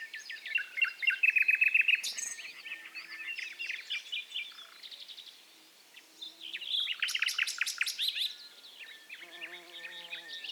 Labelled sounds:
Common Nightingale (Luscinia megarhynchos)
- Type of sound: song